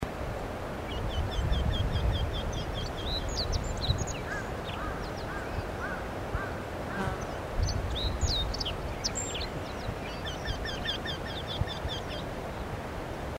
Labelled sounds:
Eurasian Wryneck (Jynx torquilla)
- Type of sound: song
- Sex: male
- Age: adult
- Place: Yuzhno-Kurilsk, Russian Federation
- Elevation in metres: 60
- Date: 2013-07-20 14:00